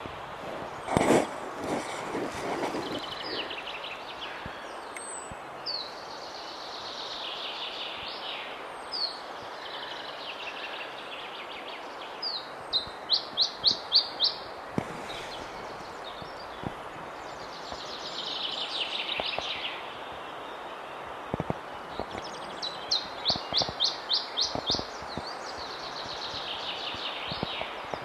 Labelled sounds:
Iberian Chiffchaff (Phylloscopus ibericus)
- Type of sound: call, song
- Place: Freudenstadt-Kniebis, Lammweg, Baden-Wurttemberg, Germany
- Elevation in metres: 950
- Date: 2013-05-19 09:20